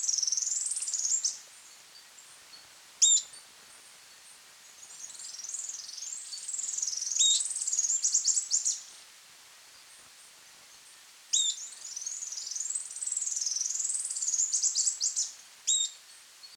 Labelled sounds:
Citrine Warbler (Myiothlypis luteoviridis)
- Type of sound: song